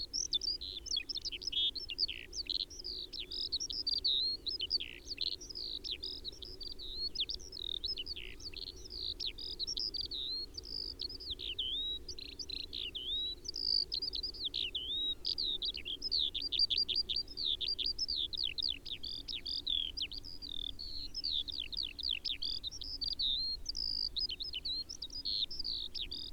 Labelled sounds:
Eurasian Skylark (Alauda arvensis)
- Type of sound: song